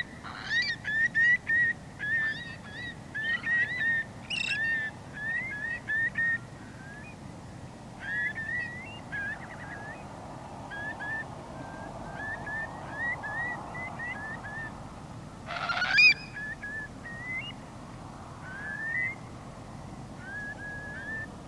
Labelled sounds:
Eurasian Curlew (Numenius arquata)
- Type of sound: nocturnal flight call